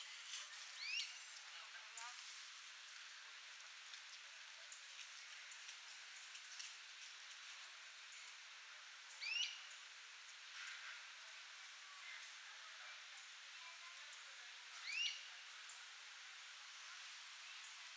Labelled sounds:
Great Crested Flycatcher (Myiarchus crinitus)
- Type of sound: call
- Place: ZooMAT, Tuxtla Gutiérrez, Chiapas, Mexico
- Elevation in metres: 700
- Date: 2017-10-25 11:15
- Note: Recording high-pass filtered. Human voices spliced out